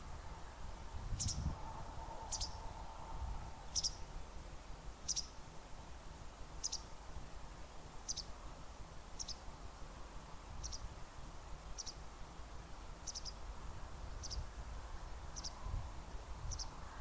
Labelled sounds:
White Wagtail (Motacilla alba)
- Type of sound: flight call
- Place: Zajki, Podlaskie Voivodeship, Poland
- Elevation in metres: 100
- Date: 2022-10-01 09:00